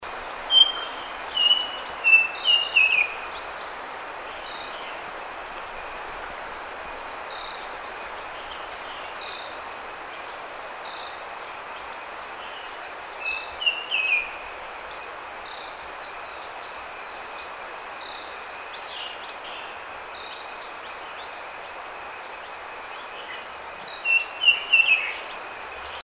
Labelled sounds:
Pale Blue Flycatcher (Cyornis unicolor)
- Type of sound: song
- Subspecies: unicolor
- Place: Nameri National Park, Assam, India
- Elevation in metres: 190
- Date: 2012-11-27 13:00
- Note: Unseen bird in dense forest